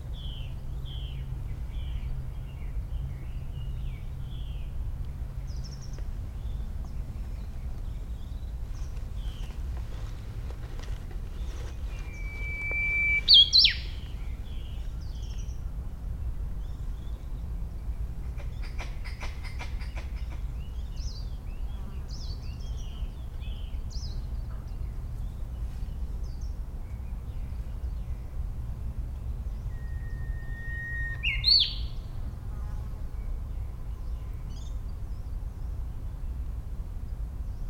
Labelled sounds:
Brown-flanked Bush Warbler (Horornis fortipes)
- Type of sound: song